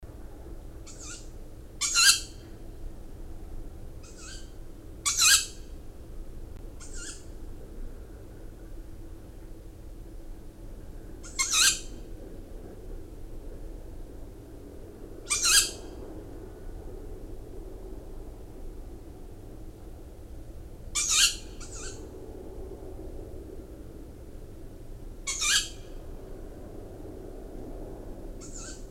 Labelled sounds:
Tawny Owl (Strix aluco)
- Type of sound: begging call
- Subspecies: sylvatica
- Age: juvenile
- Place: Ryedale District (near Helperthorpe), North Yorkshire, England, United Kingdom
- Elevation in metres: 80
- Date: 2012-08-03 23:20
- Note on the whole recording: Two tawny owl fledglings ... parabolic recording